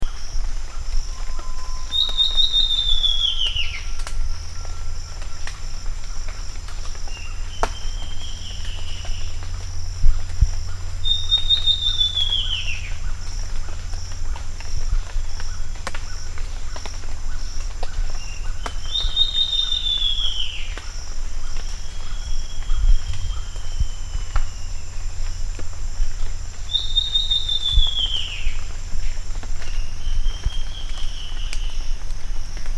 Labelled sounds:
Southern Chestnut-tailed Antbird (Sciaphylax hemimelaena)
- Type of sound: song
- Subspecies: pallens
- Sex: male
- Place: Fazenda Marandu, Juína, Mato Grosso, Brazil
- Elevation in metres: 320
- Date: 2012-01-17 08:30
- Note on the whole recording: !!!!Sciaphylax pallens!!!! Expedição chocante na companhia do meu amigo/irmão, Vitor Torga